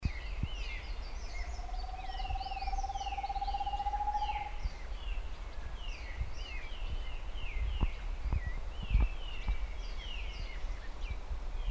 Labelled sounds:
Undulated Antpitta (Grallaria squamigera)
- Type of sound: song
- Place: Las Picotas, vereda Angosturas, California, Santander, Colombia
- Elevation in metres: 3500
- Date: 2009-06-16 05:30